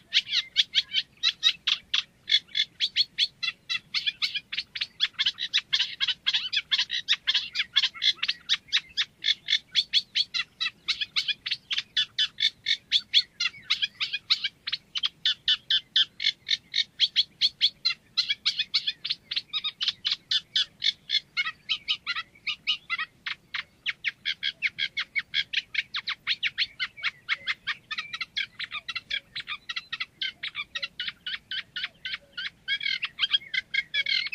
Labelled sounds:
Eurasian Reed Warbler (Acrocephalus scirpaceus)
- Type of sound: song